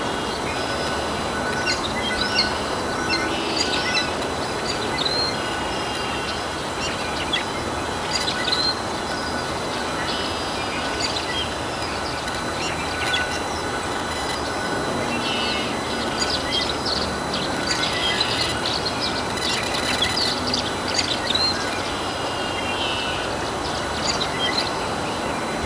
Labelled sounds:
Rusty Blackbird (Euphagus carolinus)
- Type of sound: song